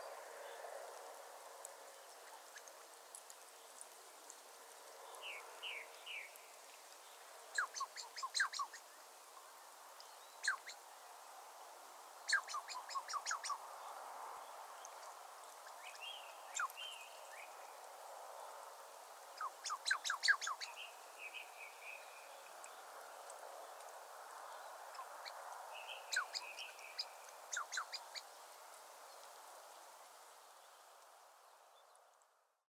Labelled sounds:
Common Shelduck (Tadorna tadorna)
- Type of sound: call